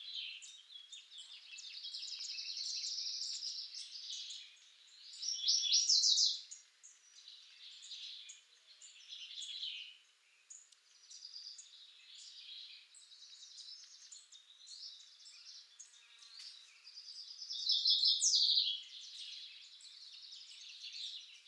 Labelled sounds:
American Yellow Warbler (Setophaga aestiva)
- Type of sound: song